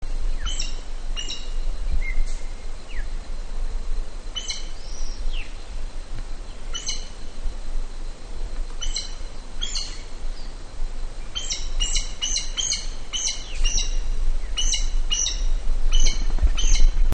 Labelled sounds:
Black-necked Aracari (Pteroglossus aracari)
- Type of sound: song
- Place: Área Verde do Pratinha, Palmas, Tocantins, Brazil
- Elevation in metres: 240
- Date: 2008-05-09 07:00